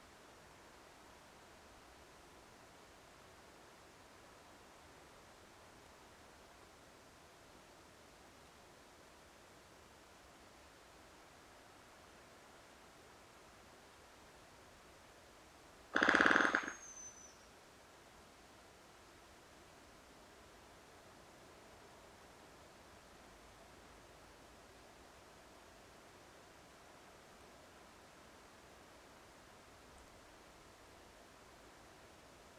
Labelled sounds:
Eurasian Three-toed Woodpecker (Picoides tridactylus)
- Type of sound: drumming